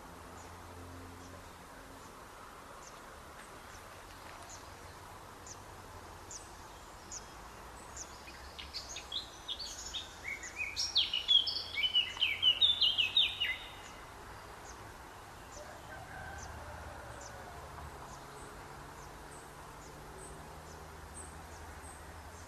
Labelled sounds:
Eurasian Blackcap (Sylvia atricapilla)
- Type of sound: song